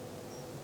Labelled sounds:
European Pied Flycatcher (Ficedula hypoleuca)
- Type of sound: call, flight call, nocturnal flight call
- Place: Wijk bij Duurstede, Utrecht, Netherlands
- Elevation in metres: 4
- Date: 2020-08-15 04:57